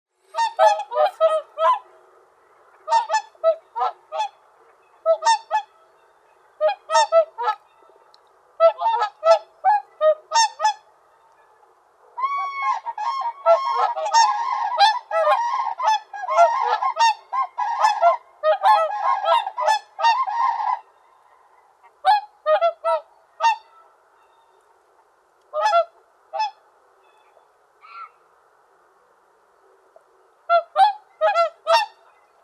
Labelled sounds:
Whooper Swan (Cygnus cygnus)
- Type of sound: call
- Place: Gmina Zatory (near Burlaki), pułtuski, mazowieckie, Poland
- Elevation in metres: 70
- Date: 2015-02-28 17:20